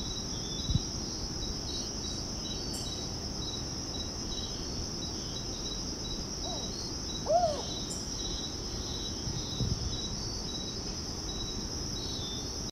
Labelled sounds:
Black-and-white Owl (Strix nigrolineata)
- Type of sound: song